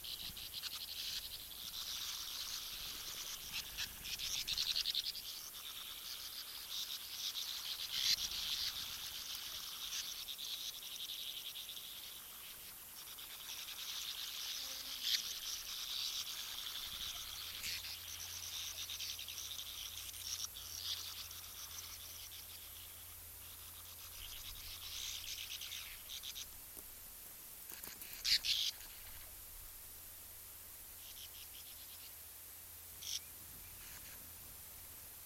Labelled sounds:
Sand Martin (Riparia riparia)